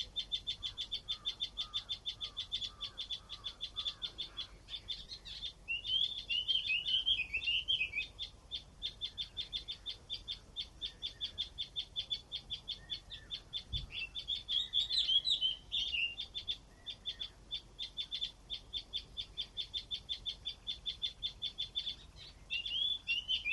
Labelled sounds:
Spiny Babbler (Turdoides nipalensis)
- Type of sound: song